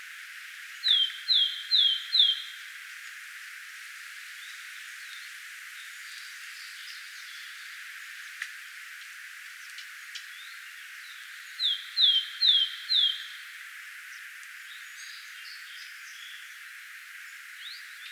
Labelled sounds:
Willow Tit (Poecile montanus)
- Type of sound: song